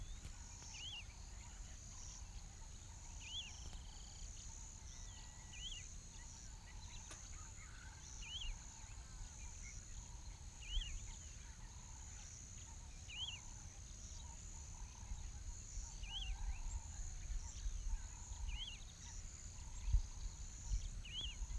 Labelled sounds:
Yellow-throated Longclaw (Macronyx croceus)
- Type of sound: song
- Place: Marracuene, Maputo, Mozambique
- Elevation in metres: 10
- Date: 2019-01-26 05:30
- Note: Shortly after dawn, probably from ground, not a song flight, identified with help from Gary Allport in the field and James Bradley online